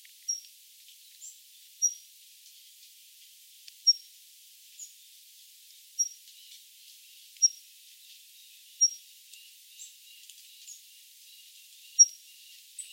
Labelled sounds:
Bluish Flowerpiercer (Diglossa caerulescens)
- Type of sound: call
- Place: Zamora-Chinchipe: Tapichalaca reserve, Ecuador
- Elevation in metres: 2500
- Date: 2015-07-17 08:30